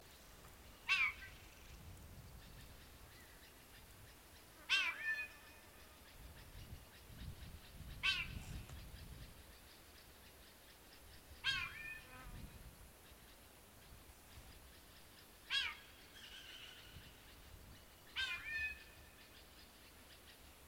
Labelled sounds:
Neumann's Starling (Onychognathus neumanni)
- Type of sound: call
- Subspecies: neumanni
- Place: Pics de Sindou, Comoé, Burkina Faso
- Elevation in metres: 360
- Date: 2017-07-03 12:00
- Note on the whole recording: Calls (song?) coming from a couple on a rocky cliff